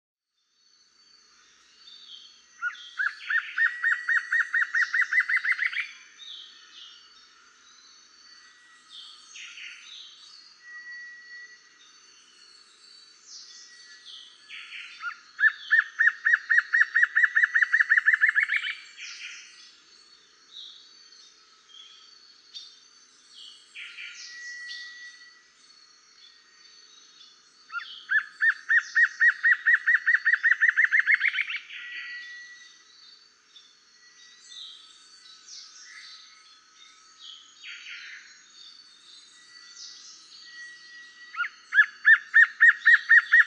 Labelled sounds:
Black-crested Antshrike (Sakesphorus canadensis)
- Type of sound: song
- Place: Peperpot, Commewijne, Suriname
- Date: 2007-03-14